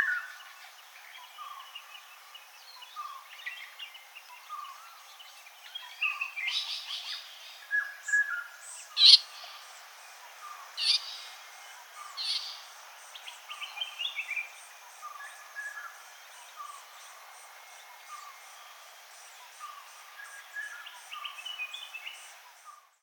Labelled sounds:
Black-hooded Oriole (Oriolus xanthornus)
- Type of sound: call